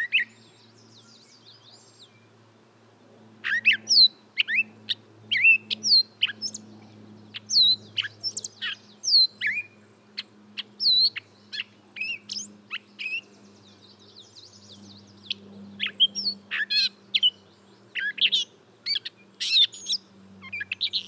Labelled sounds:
Grey Catbird (Dumetella carolinensis)
- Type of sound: song